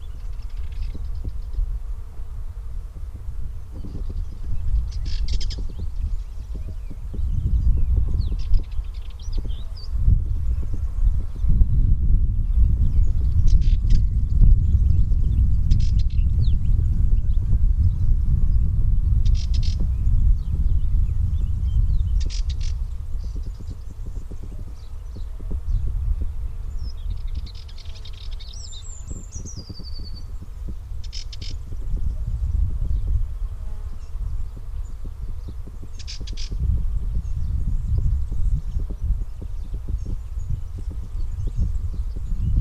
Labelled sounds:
Sardinian Warbler (Curruca melanocephala)